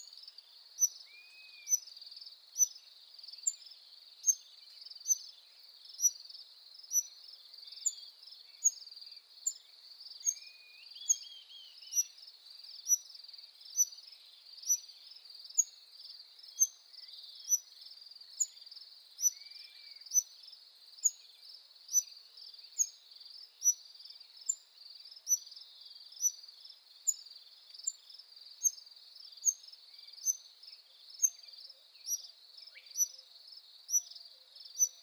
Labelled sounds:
Blue-throated Mountaingem (Lampornis clemenciae)
- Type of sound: song